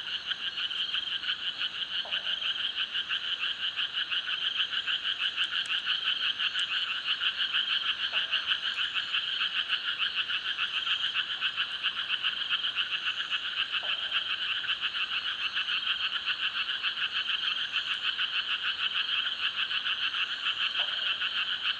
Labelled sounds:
Broad-palmed Frog (Litoria latopalmata)
- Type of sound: advertisement call